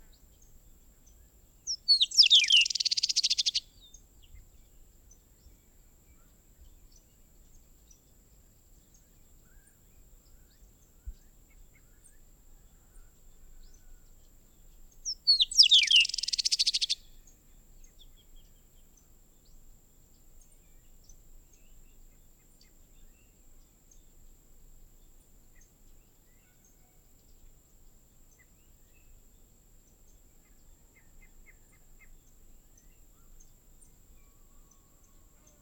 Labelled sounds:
Eastern Meadowlark (Sturnella magna)
- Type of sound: duet, song
- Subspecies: hippocrepis
- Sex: female, male
- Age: adult
- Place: El Rosario, Puerto Esperanza, Viñales, Pinar del Río, Cuba
- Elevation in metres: 20
- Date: 2021-10-22 09:37